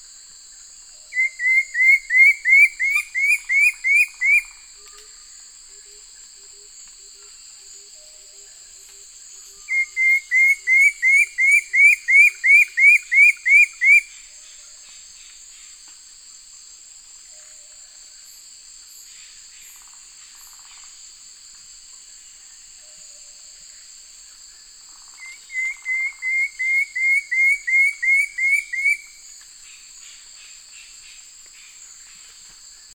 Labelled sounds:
Fulvous Antshrike (Frederickena fulva)
- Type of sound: song